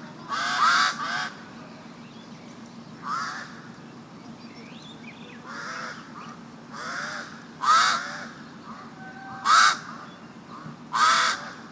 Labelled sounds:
Pied Crow (Corvus albus)
- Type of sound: call